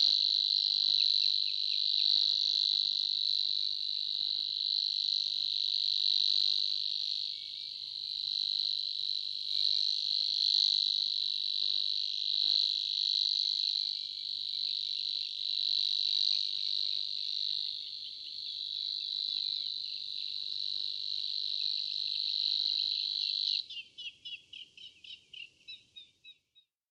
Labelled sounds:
Savi's Warbler (Locustella luscinioides)
- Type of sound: song